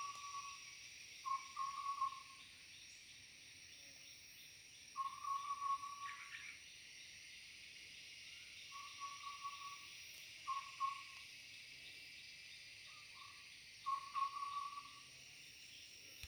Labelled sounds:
Chestnut-rumped Babbler (Stachyris maculata)
- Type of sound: song